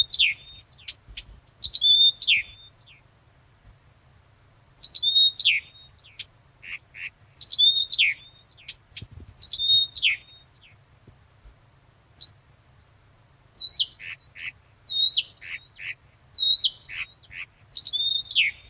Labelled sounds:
Blyth's Reed Warbler (Acrocephalus dumetorum)